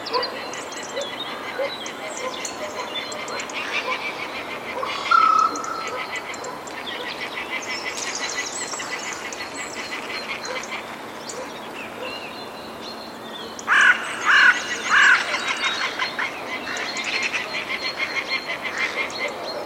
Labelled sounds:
Peregrine Falcon (Falco peregrinus)
- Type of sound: alarm call